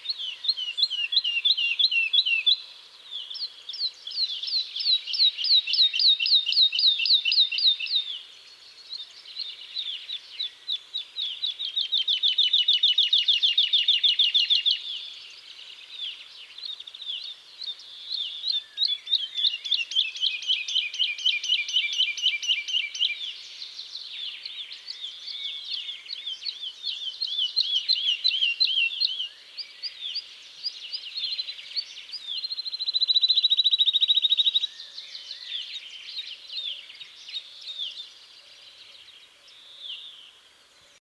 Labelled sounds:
Woodlark (Lullula arborea)
- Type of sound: song